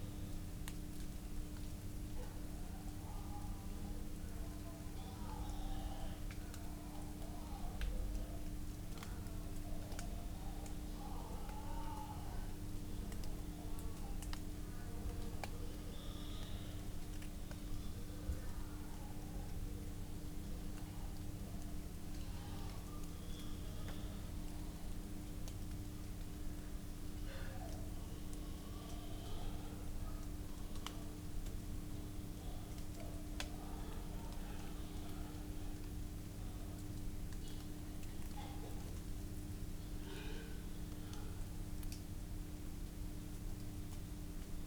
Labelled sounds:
Tawny Owl (Strix aluco)
- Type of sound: call